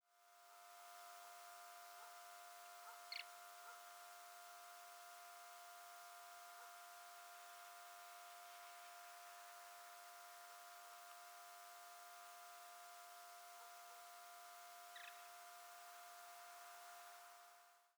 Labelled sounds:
Greater Sand Plover (Charadrius leschenaultii)
- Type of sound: nocturnal flight call
- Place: Stepnoy, Sozak, South Kazakhstan Province, Kazakhstan
- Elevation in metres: 260
- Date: 2022-04-20 02:22